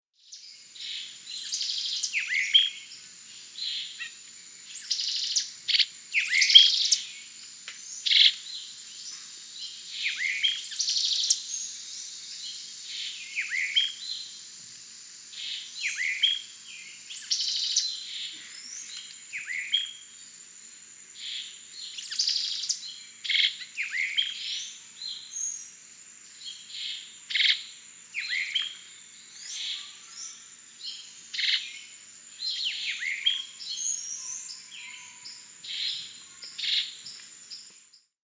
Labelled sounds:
Spot-crowned Euphonia (Euphonia imitans)
- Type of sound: call
- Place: Esquinas lodge, Piedras Blancas NP, Puntarenas, Costa Rica
- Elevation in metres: 100
- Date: 2010-03-21 13:25